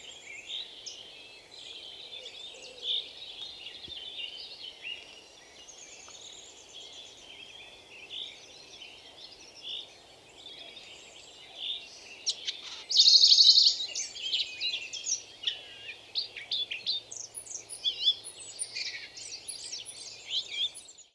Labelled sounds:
European Pied Flycatcher (Ficedula hypoleuca)